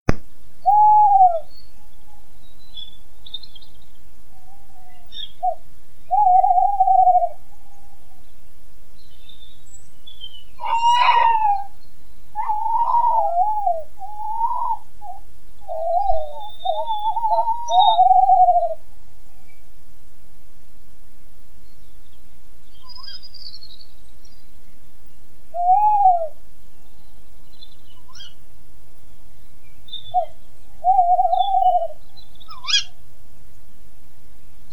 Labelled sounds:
Tawny Owl (Strix aluco)
- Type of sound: call
- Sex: female, male
- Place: Great Britain (near York), York, England, United Kingdom
- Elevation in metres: 20
- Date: 2019-03-23 05:00
- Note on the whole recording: this is a better edit of file XC463444 filtered to reduce hiss and rumble (it was very windy) no time editing background of dawn chorus